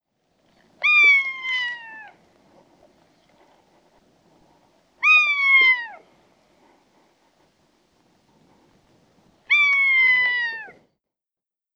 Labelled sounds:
Rough-legged Buzzard (Buteo lagopus)
- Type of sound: call, song
- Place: Fatmomakke, Vilhelmina Municipality, Västerbottens län, Sweden
- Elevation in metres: 550
- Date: 2021-05-03 07:00
- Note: Male in display flight